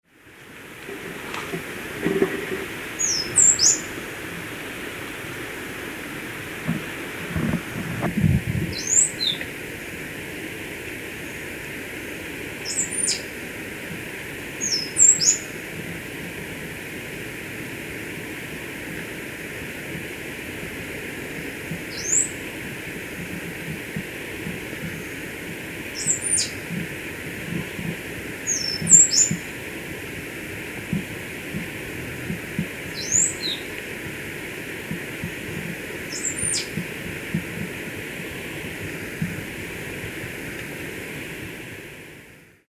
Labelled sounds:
Grey-browed Brushfinch (Arremon assimilis)
- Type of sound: song
- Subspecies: assimilis
- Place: Napo: pass of Cord. de los Guacamayos, Ecuador
- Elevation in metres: 2300
- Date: 1995-07-09 11:50